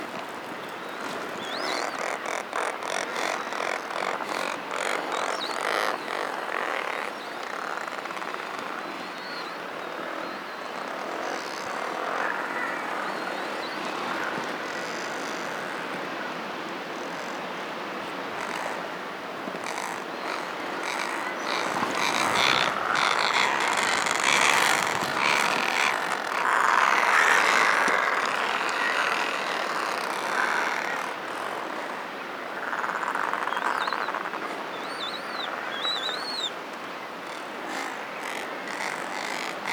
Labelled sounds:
Razorbill (Alca torda)
- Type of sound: call, song
- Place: Westfjords Region, Iceland
- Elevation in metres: 140
- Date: 2018-07-19 22:00